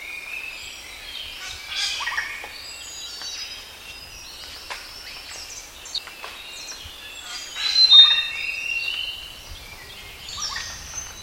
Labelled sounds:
Sulawesi Drongo (Dicrurus montanus)
- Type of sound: call
- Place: Lore Lindu National Park, Sulawesi, Indonesia
- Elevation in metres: 1900
- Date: 2013-09-29 10:00